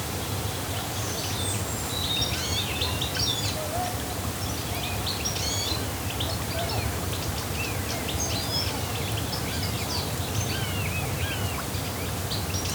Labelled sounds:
Common Buzzard (Buteo buteo)
- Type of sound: song
- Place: Santa Maria, Tavira, Faro, Portugal
- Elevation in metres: 10
- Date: 2018-12-07 11:33